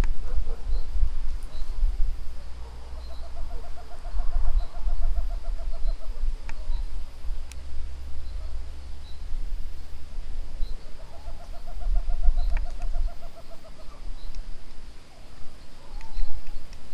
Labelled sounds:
Koepcke's Screech Owl (Megascops koepckeae)
- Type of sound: song